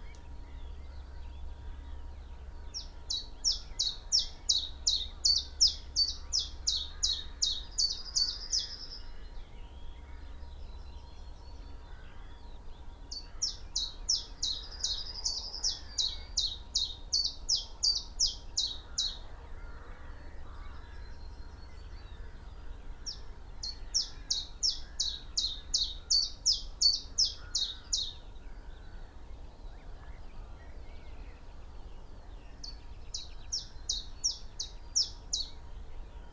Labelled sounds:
Carrion Crow (Corvus corone)